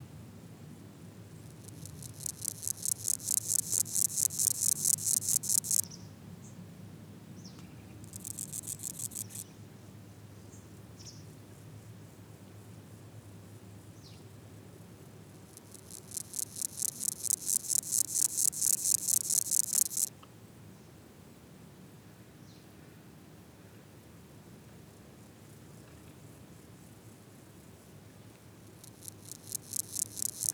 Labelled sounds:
Meadow Grasshopper (Pseudochorthippus parallelus)
- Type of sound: calling song
- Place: Slapton, Devon, England, United Kingdom
- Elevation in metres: 20
- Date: 1992-07-23 16:30